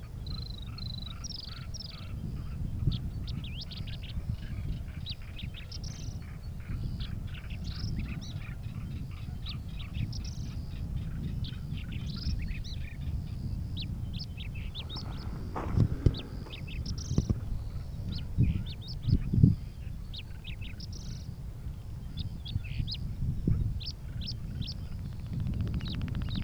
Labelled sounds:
Melodious Lark (Mirafra cheniana)
- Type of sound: call, imitation
- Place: Welgevonden, DWD gravel road, Bloemfontein, Free State, South Africa
- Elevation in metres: 1500
- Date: 2023-11-25 09:00